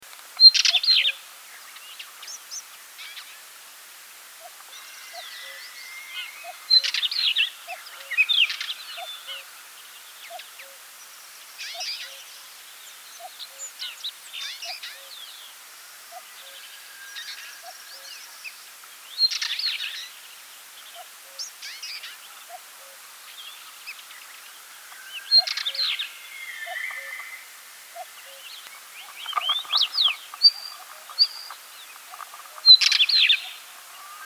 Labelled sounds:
Northern Wheatear (Oenanthe oenanthe)
- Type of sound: song
- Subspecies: libanotica
- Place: Baga Bogt, Baruunbayan-Ulaan, Övörkhangai, Mongolia
- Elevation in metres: 2500
- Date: 2017-05-27 07:26